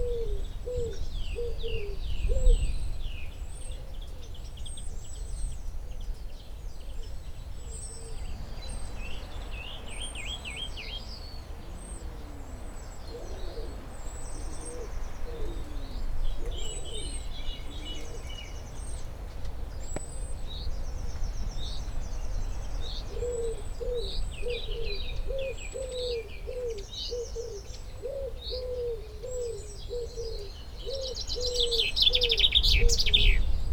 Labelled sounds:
Common Chaffinch (Fringilla coelebs)